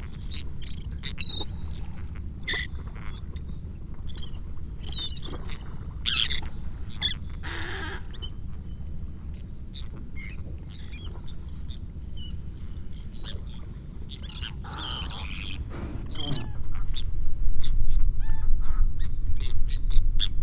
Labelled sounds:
Cabot's Tern (Thalasseus acuflavidus)
- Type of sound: flight call